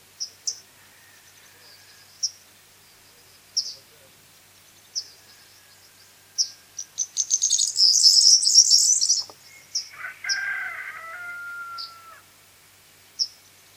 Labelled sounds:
Corn Bunting (Emberiza calandra)
- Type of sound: song